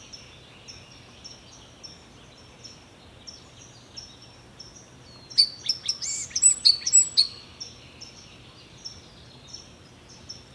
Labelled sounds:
Song Sparrow (Melospiza melodia)
- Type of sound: song